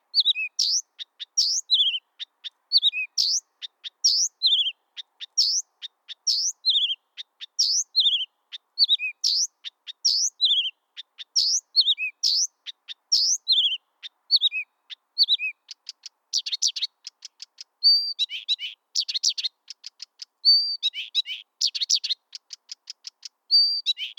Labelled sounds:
Blyth's Reed Warbler (Acrocephalus dumetorum)
- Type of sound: song